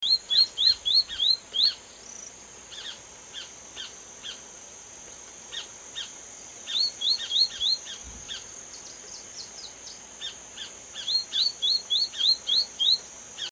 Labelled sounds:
Masked Gnatcatcher (Polioptila dumicola)
- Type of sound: song
- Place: Campanero, near Minas, Lavalleja, Uruguay
- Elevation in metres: 00
- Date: 2006-12-09 17:40